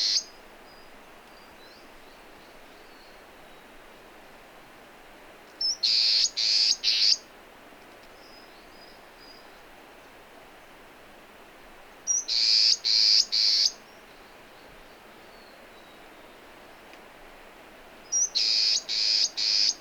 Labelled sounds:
Rufous-tailed Antbird (Drymophila genei)
- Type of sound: song